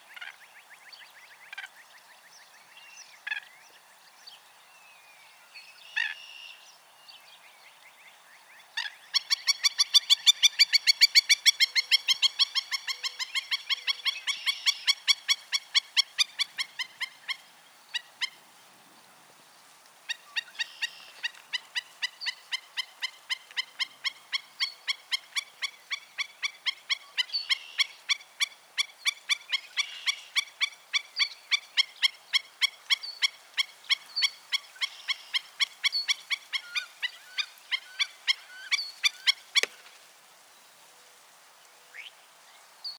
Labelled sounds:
Black-necked Stilt (Himantopus mexicanus)
- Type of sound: call